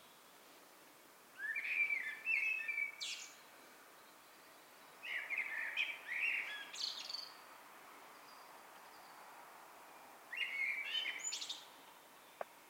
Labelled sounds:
Common Blackbird (Turdus merula)
- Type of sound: song